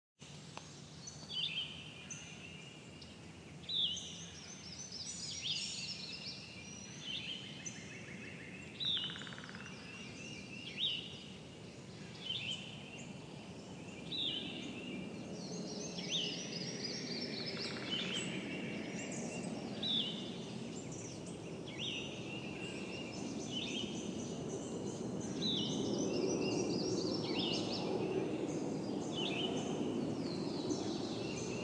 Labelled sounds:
Yellow-throated Warbler (Setophaga dominica)
- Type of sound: song
- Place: Coldwater, DeSoto County, Mississippi, United States
- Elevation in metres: 90
- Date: 2015-04-18 09:30
- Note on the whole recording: Heard singing on nature trails at Arkabutla. Could not locate in the dense foliage